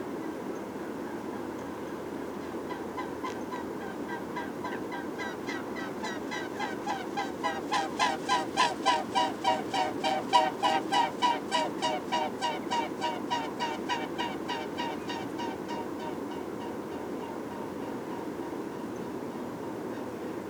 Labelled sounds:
Mute Swan (Cygnus olor)
- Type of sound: wingbeats
- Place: Rødbyhavn, Denmark
- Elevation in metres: 0
- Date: 2010-04-03 01:21
- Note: Unattended night recording